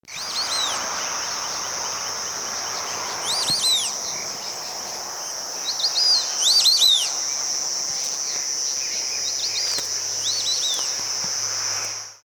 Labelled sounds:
White-faced Whistling Duck (Dendrocygna viduata)
- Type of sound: flight call
- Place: Campo Mourão, estado do Paraná., Brazil
- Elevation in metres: 500
- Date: 2014-09-10 18:00